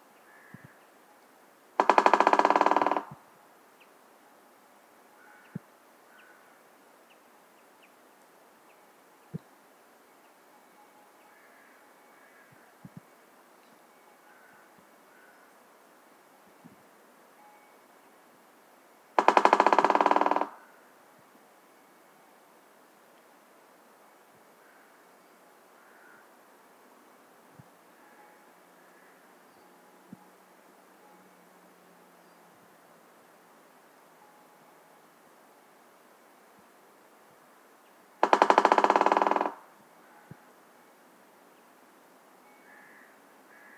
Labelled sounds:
White-backed Woodpecker (Dendrocopos leucotos)
- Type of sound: drumming